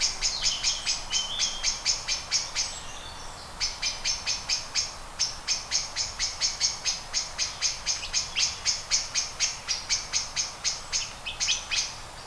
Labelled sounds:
Common Blackbird (Turdus merula)
- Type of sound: alarm call
- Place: Northaw, Herts, United Kingdom
- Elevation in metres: 120
- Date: 2023-06-16 07:00
- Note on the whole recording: mobbing tawny owl